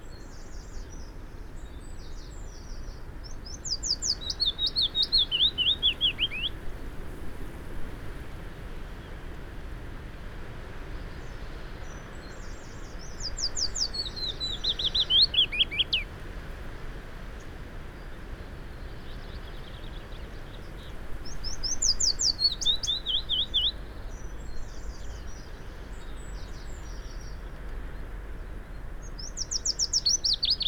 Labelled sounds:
Willow Warbler (Phylloscopus trochilus)
- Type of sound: song